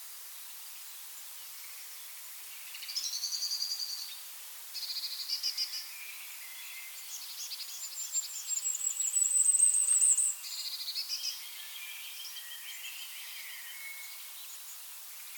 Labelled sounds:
Common Firecrest (Regulus ignicapilla)